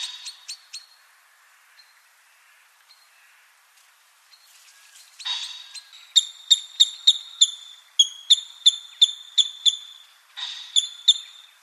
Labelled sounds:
Water Rail (Rallus aquaticus)
- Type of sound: call